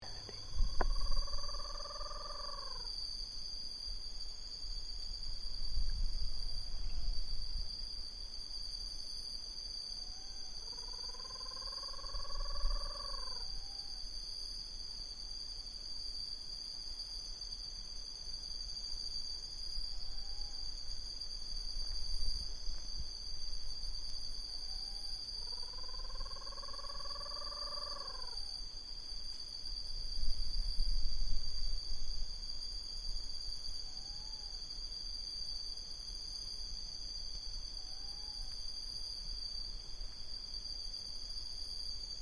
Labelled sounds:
West Peruvian Screech Owl (Megascops roboratus)
- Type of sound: song
- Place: Chaparri Lodge, Lambayeque, Peru
- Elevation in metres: 440
- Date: 2011-05-10 22:40
- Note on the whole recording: Duetting adults near my cabin. Same birds as XC120294. Can hear the whimpering immature bird as recorded in XC120293